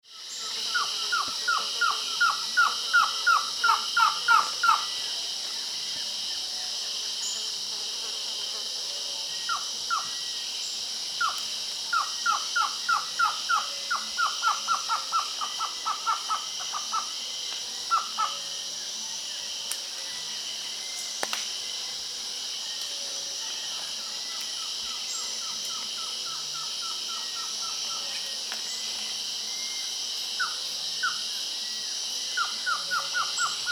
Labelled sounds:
Green-backed Trogon (Trogon viridis)
- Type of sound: song
- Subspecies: viridis
- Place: Ouanary aircraft and digue, French Guiana
- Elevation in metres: 2
- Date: 2010-03-11
- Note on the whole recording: odd song